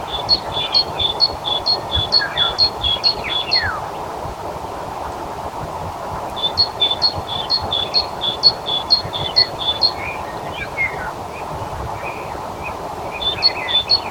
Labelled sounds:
Great Tit (Parus major)
- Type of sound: song